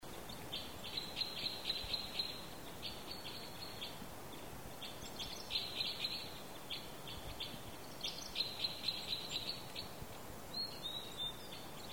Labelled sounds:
Red Crossbill (Loxia curvirostra)
- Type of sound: song
- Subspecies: curvirostra
- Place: Wark Forest, Northumberland, United Kingdom
- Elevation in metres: 256
- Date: 2011-02-27 12:00